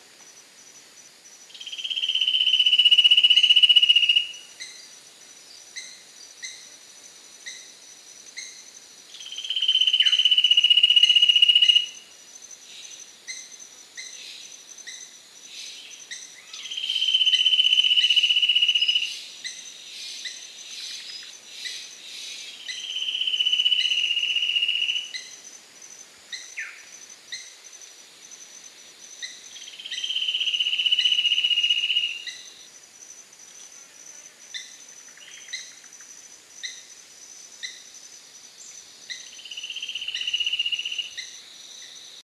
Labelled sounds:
Trilling Gnatwren (Ramphocaenus melanurus)
- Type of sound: song